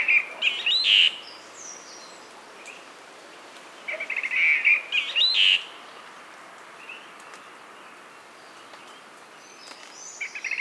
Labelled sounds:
Reunion Bulbul (Hypsipetes borbonicus)
- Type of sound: song